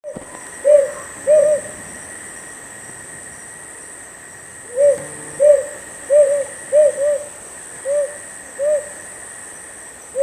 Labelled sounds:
Northern Boobook (Ninox japonica)
- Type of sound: song
- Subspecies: totogo
- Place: Kunigami, Okinawa, Japan
- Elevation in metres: 10
- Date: 2019-04-22 20:00